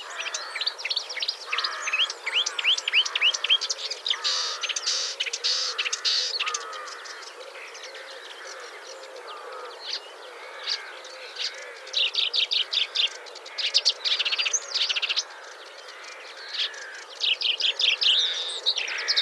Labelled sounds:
Marsh Warbler (Acrocephalus palustris)
- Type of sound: song